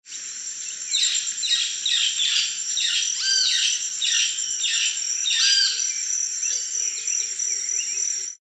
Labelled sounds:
White-crowned Parrot (Pionus senilis)
- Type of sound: call
- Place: La Selva biological station, Heredia, Costa Rica
- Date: 2010-03-13 07:15